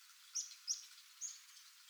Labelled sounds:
Meadow Pipit (Anthus pratensis)
- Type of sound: flight call
- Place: Underhill Farm, Peak National Park, Staffordshire, England, United Kingdom
- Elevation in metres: 340
- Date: 2018-10-03 08:00